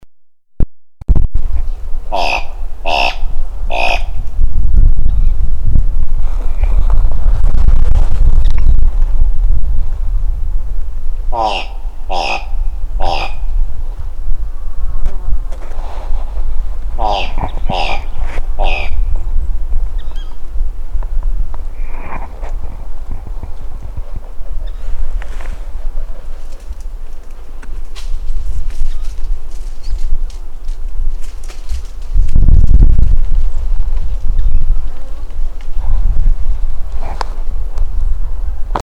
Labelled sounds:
Thick-billed Raven (Corvus crassirostris)
- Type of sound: song
- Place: Dinsho Park Headquarters, Ethiopia
- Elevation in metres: 3100
- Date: 2012-11-24 10:21
- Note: Unfiltered - bit of wind and handling noise